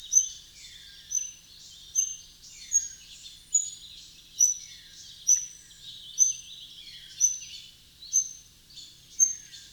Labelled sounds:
Blue-throated Mountaingem (Lampornis clemenciae)
- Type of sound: song
- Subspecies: clemenciae
- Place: Lomas de Bezares Miguel Hidalgo Mexico city, Mexico
- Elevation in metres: 2500
- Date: 2020-07-12 07:30